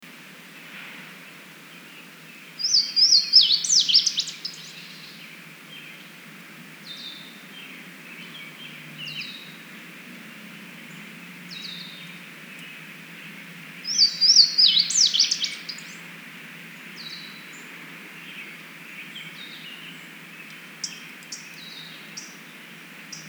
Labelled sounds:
Louisiana Waterthrush (Parkesia motacilla)
- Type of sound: call, song
- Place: Les Arends Forest Preserve, Kane County, Illinois, United States
- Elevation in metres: 200
- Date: 2017-05-07 13:19
- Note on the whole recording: For the first two songs, the bird is on the ground about thirty feet away. It then flew into a tree about two hundred feet away and approximately fifty feet above the ground